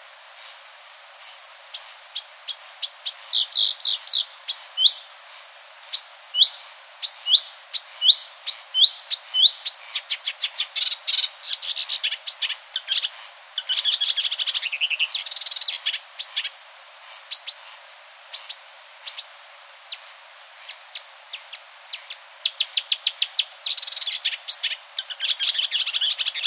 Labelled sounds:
Marsh Warbler (Acrocephalus palustris)